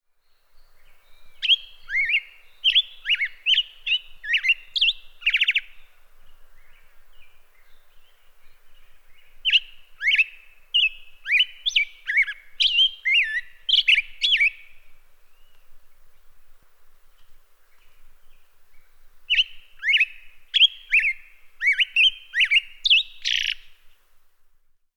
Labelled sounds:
Black-headed Grosbeak (Pheucticus melanocephalus)
- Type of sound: song
- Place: Bonita Canyon, Chiricahua NM, Arizona, United States
- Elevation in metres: 1640
- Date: 2008-07-09 13:01